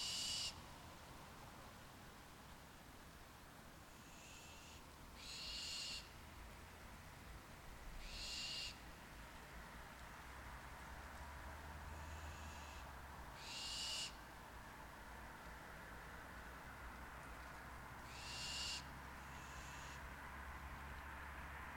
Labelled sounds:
Western Barn Owl (Tyto alba)
- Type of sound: begging call